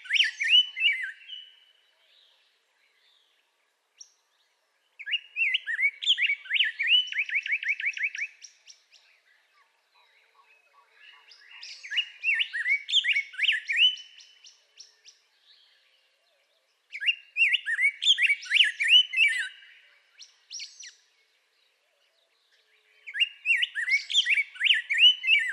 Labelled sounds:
Yellow Grosbeak (Pheucticus chrysopeplus)
- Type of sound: song